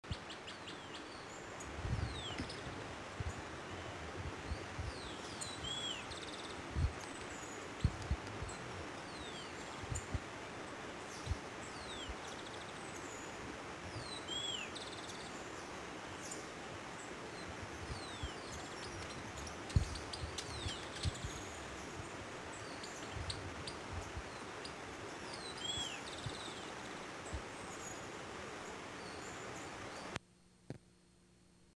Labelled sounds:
White-throated Tyrannulet (Mecocerculus leucophrys)
- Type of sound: song
- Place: Fusagasuga, Vereda San Miguel, cerca al nacimiento del rio Chocho, Colombia
- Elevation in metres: 2510
- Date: 2006-12-14 07:51
- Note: Vocalizacion grabada en actividad de forrajeo en arboles de Cecropia sp